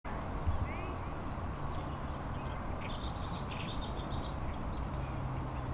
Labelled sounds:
Common Blackbird (Turdus merula)
- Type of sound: flight call
- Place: parque del alamillo, sevilla, andalucía, Spain
- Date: 2014-11-18